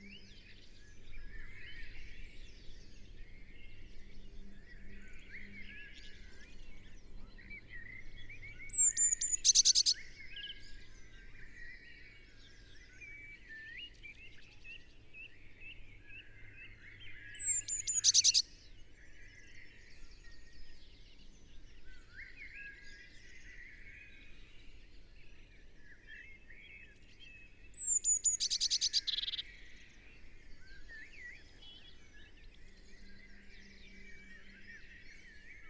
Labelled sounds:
Eurasian Blue Tit (Cyanistes caeruleus)
- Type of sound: call